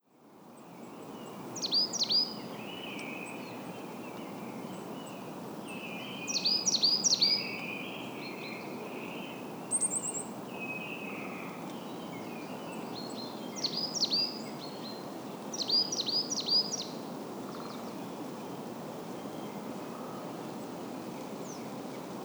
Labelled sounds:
Coal Tit (Periparus ater)
- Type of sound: call, song
- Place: Bludesch (near Schlins), Feldkirch District, Vorarlberg, Austria
- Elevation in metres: 600
- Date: 2024-03-10 10:00